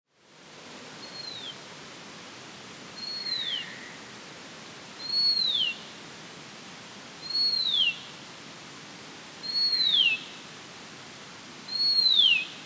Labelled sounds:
Horsfield's Bronze Cuckoo (Chrysococcyx basalis)
- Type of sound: song
- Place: Paroo Darling National Park, New South Wales, Australia
- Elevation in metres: 120
- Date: 2021-10-02 02:00